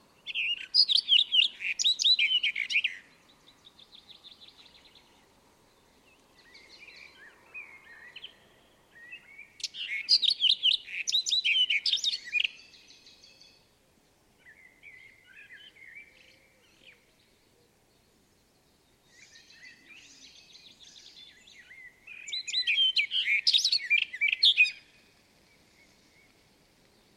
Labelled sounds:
Barred Warbler (Curruca nisoria)
- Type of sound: song
- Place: Kökar, Åland, Finland
- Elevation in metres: 0
- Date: 2017-07-02 11:00
- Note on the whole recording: Wing clapping 01:26